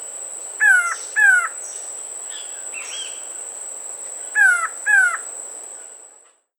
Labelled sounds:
Black-crowned Antshrike (Thamnophilus atrinucha)
- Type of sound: call
- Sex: male
- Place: Corregimiento de Cristóbal (near Colón), Colón, Provincia de Colón, Panama
- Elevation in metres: 30
- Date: 2019-02-13 16:30